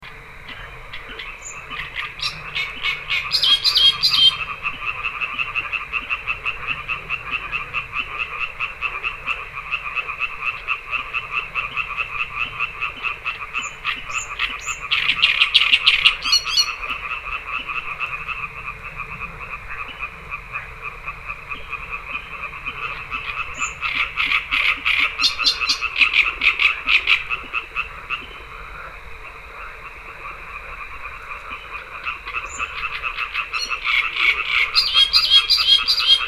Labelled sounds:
Great Reed Warbler (Acrocephalus arundinaceus)
- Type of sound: song
- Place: Stawy w Pieszowoli, Poland
- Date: 2012-04-30 22:10